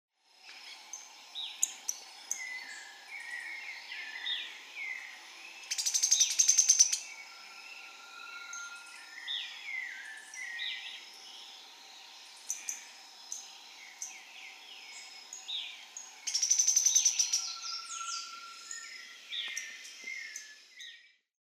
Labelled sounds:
Sharp-billed Treehunter (Heliobletus contaminatus)
- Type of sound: song
- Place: Intervales State Park. Mirante, Brazil
- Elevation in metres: 900
- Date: 2013-12-28 06:30